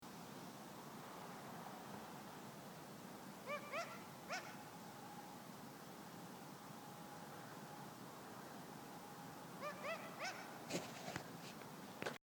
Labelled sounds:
Great Horned Owl (Bubo virginianus)
- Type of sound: barks
- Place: Davis, California, United States
- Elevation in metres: 20
- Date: 2012-10-24 18:00